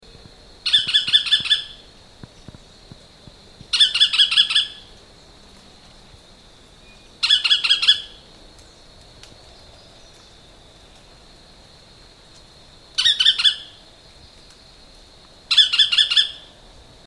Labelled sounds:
White-eyed Foliage-gleaner (Automolus leucophthalmus)
- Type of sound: song
- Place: Aracoiaba da Serra, Sao Paulo State, Brazil
- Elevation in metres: 625
- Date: 2001-07-05 13:00